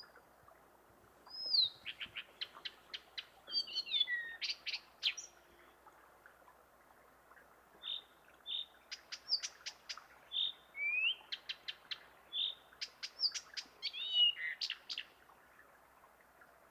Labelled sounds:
Blyth's Reed Warbler (Acrocephalus dumetorum)
- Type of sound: song